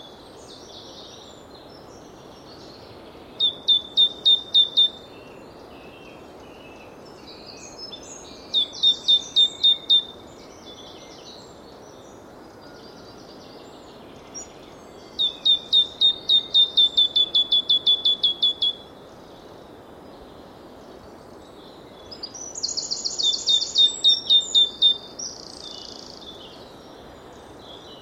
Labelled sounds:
Great Tit (Parus major)
- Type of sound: song